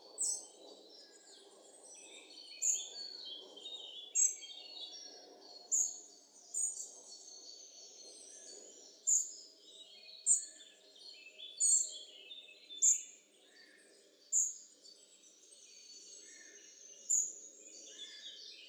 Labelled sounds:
Spotted Flycatcher (Muscicapa striata)
- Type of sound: song